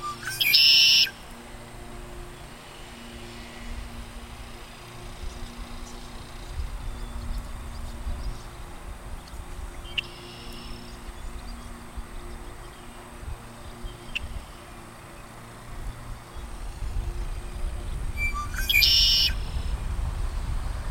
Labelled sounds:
Red-winged Blackbird (Agelaius phoeniceus)